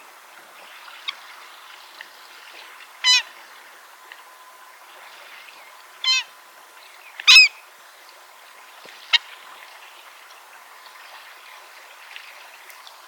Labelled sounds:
Black-winged Stilt (Himantopus himantopus)
- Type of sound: alarm call